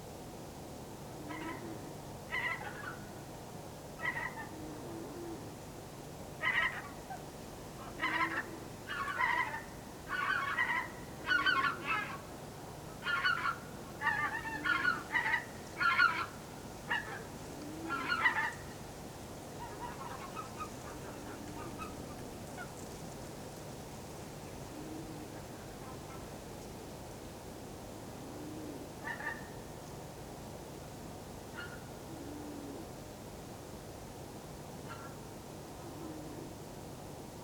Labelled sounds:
Greater White-fronted Goose (Anser albifrons)